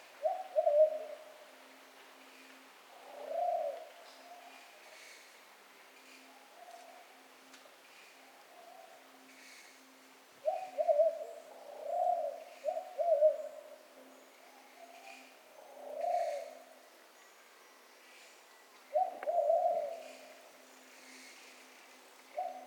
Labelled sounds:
Plumbeous Pigeon (Patagioenas plumbea)